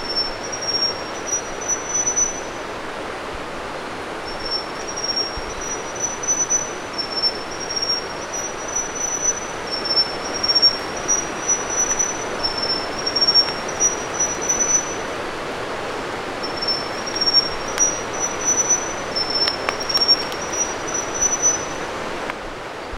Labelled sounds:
Spotted Elachura (Elachura formosa)
- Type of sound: song